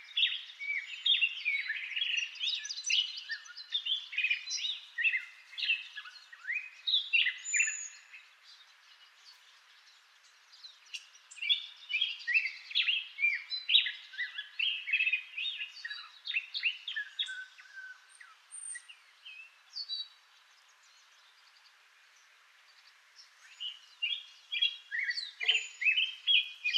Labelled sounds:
Black-headed Grosbeak (Pheucticus melanocephalus)